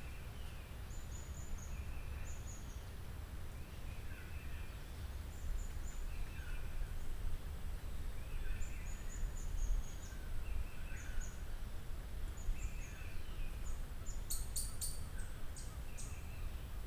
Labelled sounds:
Red-capped Manakin (Ceratopipra mentalis)
- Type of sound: song